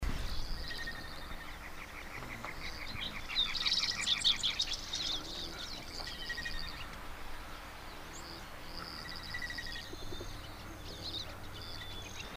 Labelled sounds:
Black-chinned Hummingbird (Archilochus alexandri)
- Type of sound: display dive
- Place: Portal, Arizona, United States
- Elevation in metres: 1400
- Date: 2013-04-14 07:11